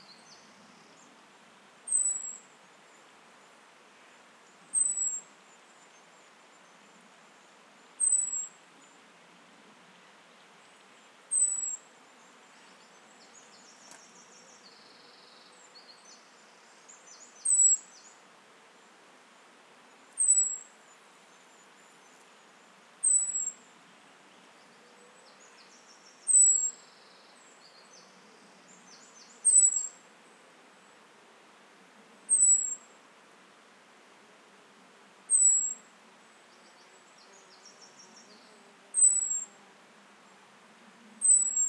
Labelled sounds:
European Robin (Erithacus rubecula)
- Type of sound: alarm call